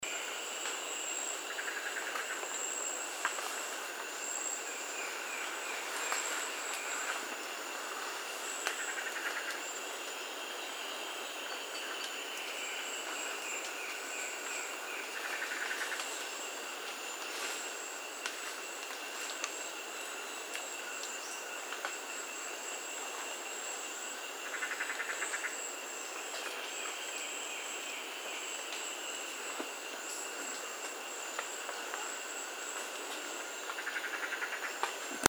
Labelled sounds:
Grey Antbird (Cercomacra cinerascens)
- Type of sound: call
- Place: Voltzberg, Raleighvallen National Park, Suriname
- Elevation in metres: 170
- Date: 2011-03-09 10:30
- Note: Natural rattle call from subcanopy by unseen bird. ID by Bret Whitney